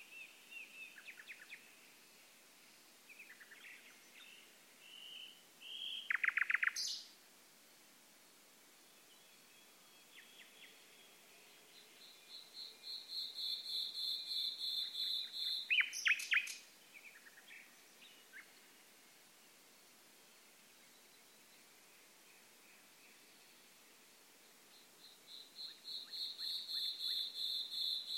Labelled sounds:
Common Nightingale (Luscinia megarhynchos)
- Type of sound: song